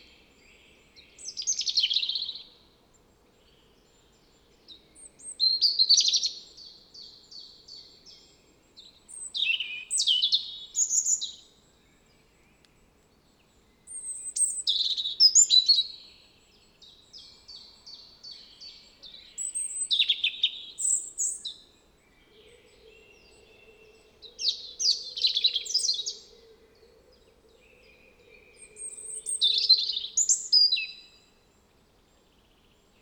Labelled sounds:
European Robin (Erithacus rubecula)
- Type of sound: song